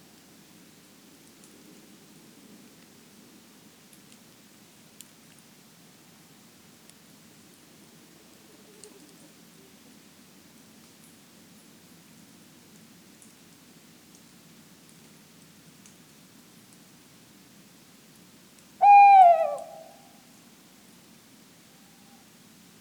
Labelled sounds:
Tawny Owl (Strix aluco)
- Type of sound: song